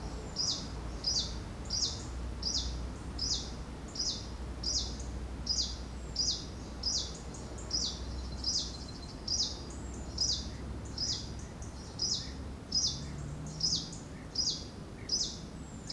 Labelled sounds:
Greenish Warbler (Phylloscopus trochiloides)
- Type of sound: call